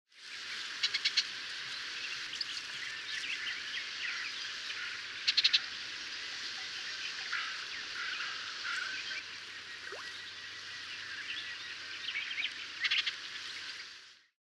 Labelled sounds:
Melodious Warbler (Hippolais polyglotta)
- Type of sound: call
- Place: Limouse / RN Coussouls de Crau, France
- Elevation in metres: 20
- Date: 2011-05-16